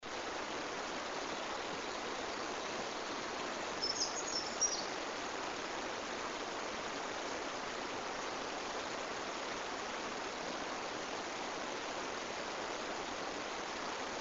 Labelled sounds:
Brown Creeper (Certhia americana)
- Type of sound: song
- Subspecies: nigrescens
- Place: Alum Cave Trail, Great Smoky Mountains National Park, Sevier Co, Tennessee, United States
- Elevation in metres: 1250
- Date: 2008-06-13